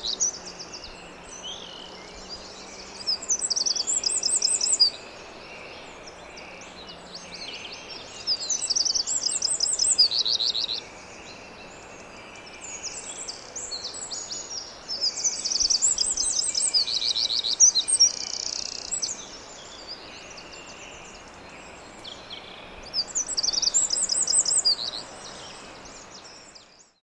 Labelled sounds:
Eurasian Wren (Troglodytes troglodytes)
- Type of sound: song